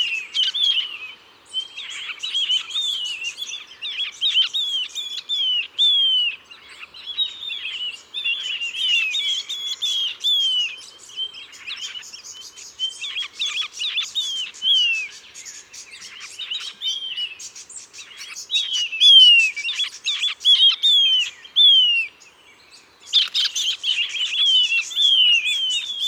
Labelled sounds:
Shining Bronze Cuckoo (Chrysococcyx lucidus)
- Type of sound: call